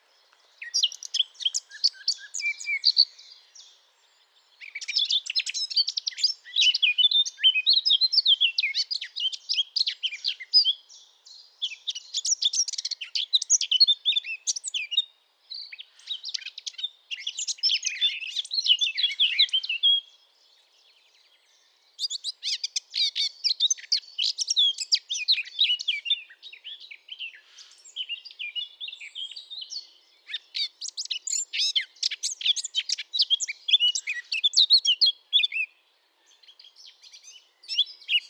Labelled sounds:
Eurasian Blackcap (Sylvia atricapilla)
- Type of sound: song, two males
- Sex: male
- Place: Les Bréviaires, Yvelines, Île-de-France, France
- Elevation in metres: 170
- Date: 2019-03-30 07:00